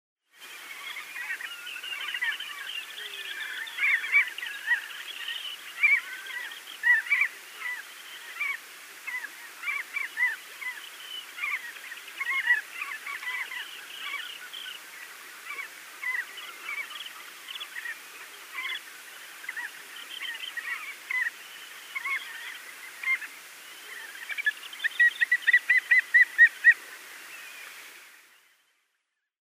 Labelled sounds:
Crab-plover (Dromas ardeola)
- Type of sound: call
- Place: Barr al Hikman, Oman
- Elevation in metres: 0
- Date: 2012-11-06 19:45